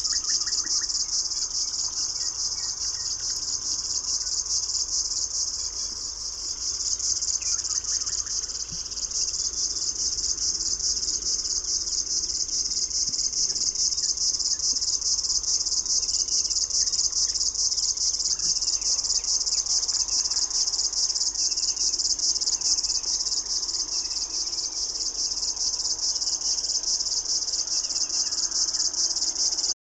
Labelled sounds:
River Warbler (Locustella fluviatilis)
- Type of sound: song